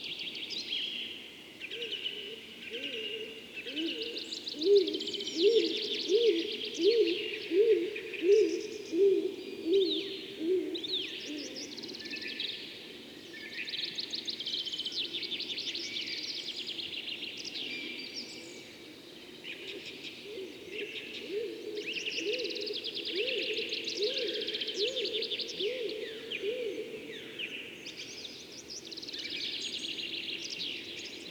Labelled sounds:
Stock Dove (Columba oenas)
- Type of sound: song
- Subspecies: oenas
- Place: Valles pagasts, Latvia
- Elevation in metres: 60
- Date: 2007-05-06 05:12